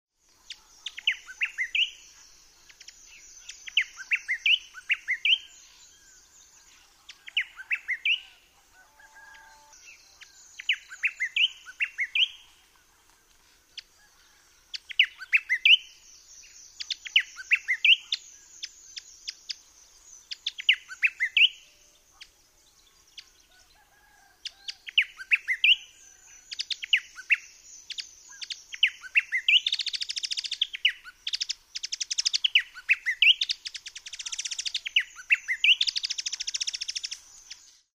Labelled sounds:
Archbold's Newtonia (Newtonia archboldi)
- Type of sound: song
- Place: Ifaty spiny forest, Toliara, Madagascar
- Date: 2012-10-17 07:00